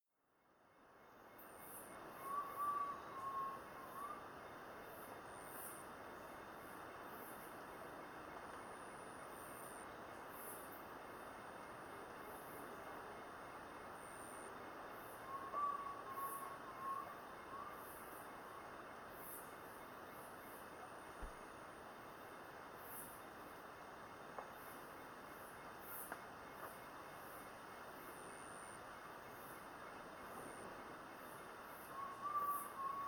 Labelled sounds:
Oriental Bay Owl (Phodilus badius)
- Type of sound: song
- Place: Khlong Suan, Khlong Saeng Wildlife Sanctuary, Suratthani Province, Thailand
- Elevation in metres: 110
- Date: 2016-01-08 21:45
- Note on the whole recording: Bird begins with a whisper song starting at 1930 and works to a crescendo by 1 or 2 am. Almost certainly the same bird as XC299711